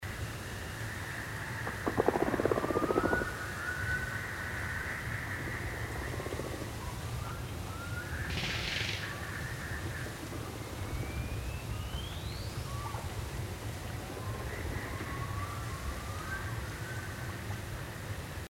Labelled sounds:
Band-tailed Guan (Penelope argyrotis)
- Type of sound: song
- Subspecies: colombiana
- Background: Chamapetes goudotii (wing rattle and song)
- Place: Magdalena: San Lorenzo ridge, Sierra Nevada de Santa Marta, Colombia
- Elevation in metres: 2220
- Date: 2007-02-07 05:45
- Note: Humid forest. Krabbe (2008) cut 4. Tape reference: A 108